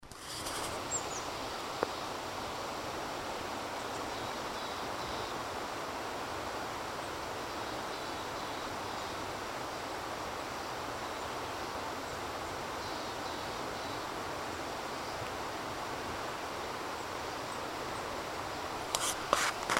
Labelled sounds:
Willow Tit (Poecile montanus)
- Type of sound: alarm call
- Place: Russian Federation Bystrinsky District, Kamchatka Krai, Russian Federation
- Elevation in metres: 550
- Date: 2012-06-21